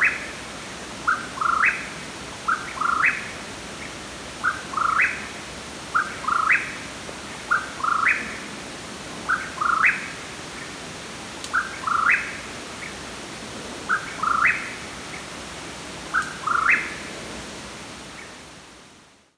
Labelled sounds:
Mexican Whip-poor-will (Antrostomus arizonae)
- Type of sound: song